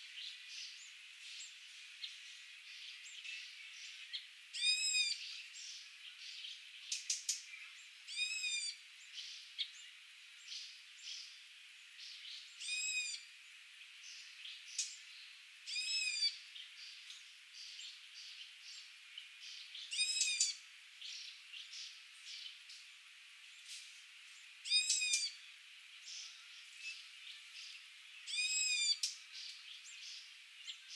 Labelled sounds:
Black Bulbul (Hypsipetes leucocephalus)
- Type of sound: call